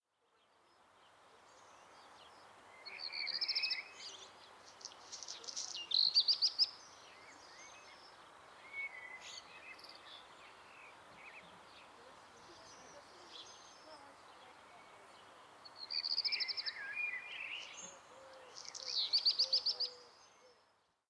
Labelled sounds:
Black Redstart (Phoenicurus ochruros)
- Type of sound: song
- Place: Mérignac, Gironde, Aquitaine, France
- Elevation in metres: 50
- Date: 2015-04-12 19:00